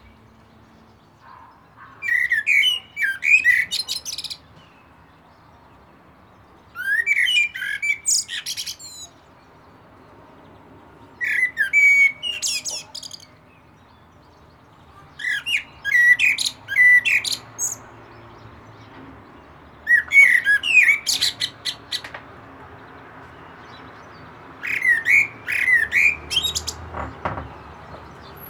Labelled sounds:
Common Blackbird (Turdus merula)
- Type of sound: song